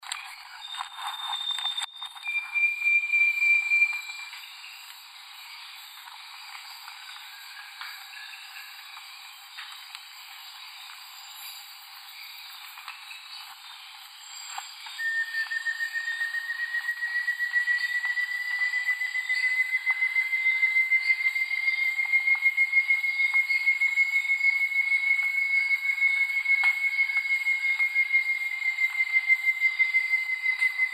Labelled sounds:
Southern Nightingale-Wren (Microcerculus marginatus)
- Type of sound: song
- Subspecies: marginatus
- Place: Porto Velho, Rondônia, Brazil
- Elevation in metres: 100
- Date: 2011-10-11 08:30